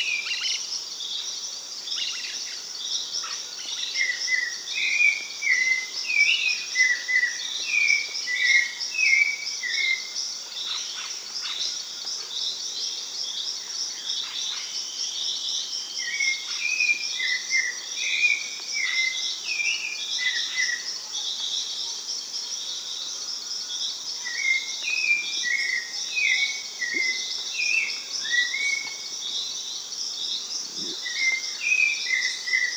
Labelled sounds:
Hauxwell's Thrush (Turdus hauxwelli)
- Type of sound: song